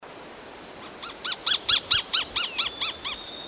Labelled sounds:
Roadside Hawk (Rupornis magnirostris)
- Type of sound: song, song?
- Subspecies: saturatus
- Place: Caimencito, Jujuy, Argentina
- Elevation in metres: 600
- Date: 2009-03-14